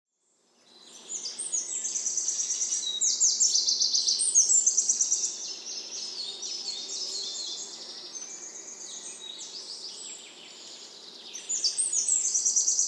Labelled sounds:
Eurasian Wren (Troglodytes troglodytes)
- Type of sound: song
- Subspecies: hyrcanus
- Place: Naharkhoran, Gorgan, Golestan Province, Iran
- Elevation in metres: 750
- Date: 2022-04-27 08:40